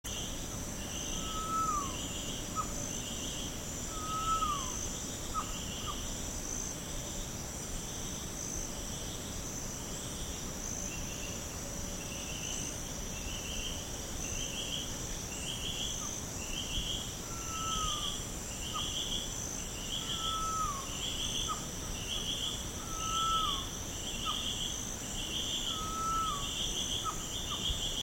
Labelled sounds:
Pavonine Quetzal (Pharomachrus pavoninus)
- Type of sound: song
- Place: Manacapuru, Amazonas, Brazil
- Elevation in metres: 40
- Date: 2012-11-02 09:00